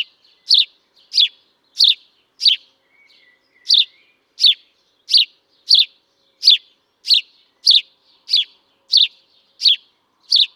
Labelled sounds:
House Sparrow (Passer domesticus)
- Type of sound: song